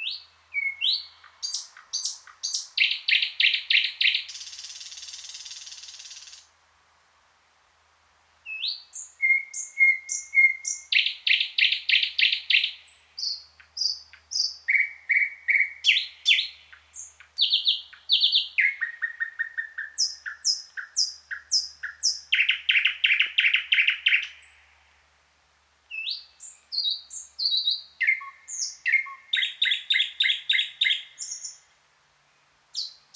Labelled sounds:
Thrush Nightingale (Luscinia luscinia)
- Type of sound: song